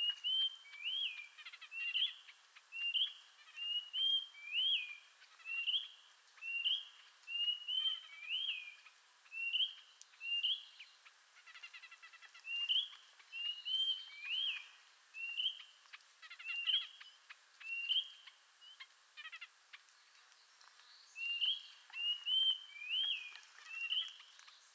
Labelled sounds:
Greater Pewee (Contopus pertinax)